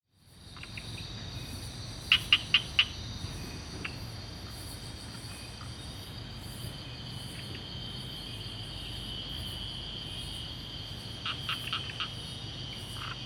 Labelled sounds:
Nicobar Island Frog (Hylarana nicobariensis)
- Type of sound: advertisement call
- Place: Cikaniki Research Station, Gunung Halimun Salak NP, Nanggung, Bogor, Jawa Barat, Indonesia
- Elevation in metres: 1000
- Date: 2015-02-22 21:00